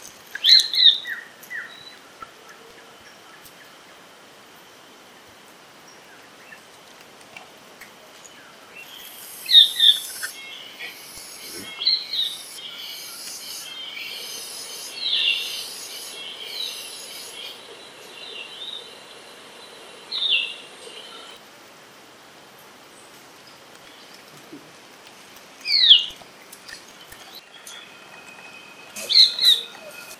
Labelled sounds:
Band-tailed Manakin (Pipra fasciicauda)
- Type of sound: song